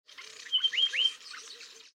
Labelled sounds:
African Paradise Flycatcher (Terpsiphone viridis)